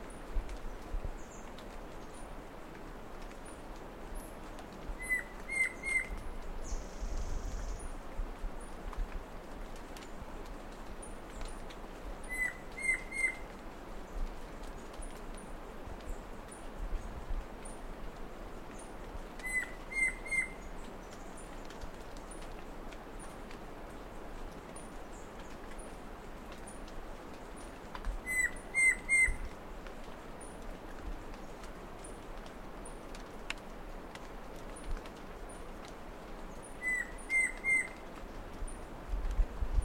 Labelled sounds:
White-bellied Antpitta (Grallaria hypoleuca)
- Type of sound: song - call - song